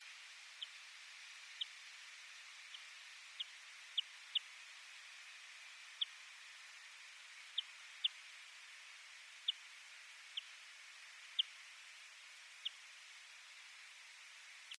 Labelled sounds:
European Greenfinch (Chloris chloris)
- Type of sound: nocturnal flight call
- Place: Bremerhaven, Bremen, Germany
- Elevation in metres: 10
- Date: 2022-03-06 00:45